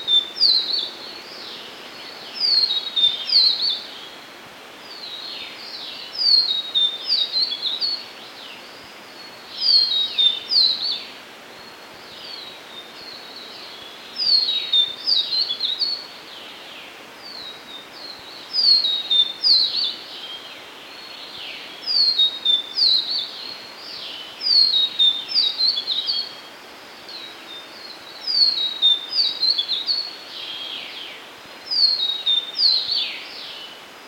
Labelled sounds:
Taiwan Vivid Niltava (Niltava vivida)
- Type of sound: song